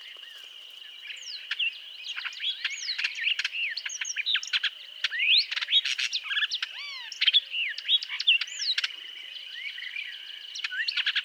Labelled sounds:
Hooded Oriole (Icterus cucullatus)
- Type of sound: dawn song